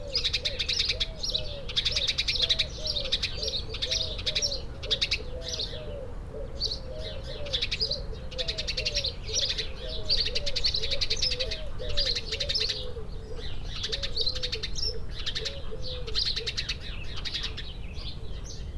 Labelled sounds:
House Sparrow (Passer domesticus)
- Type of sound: call